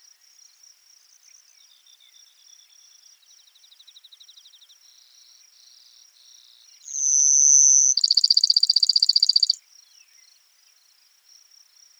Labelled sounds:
Brewer's Sparrow (Spizella breweri)
- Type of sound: song